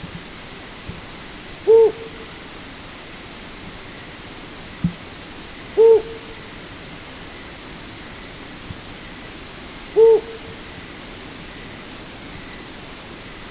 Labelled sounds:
Flammulated Owl (Psiloscops flammeolus)
- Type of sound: call